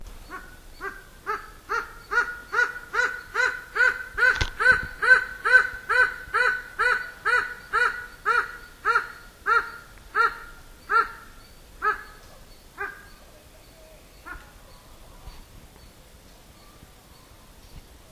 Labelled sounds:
Madagascar Owl (Asio madagascariensis)
- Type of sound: call
- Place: Moramanga, Toamasina, Madagascar
- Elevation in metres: 950
- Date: 2011-07-17 17:00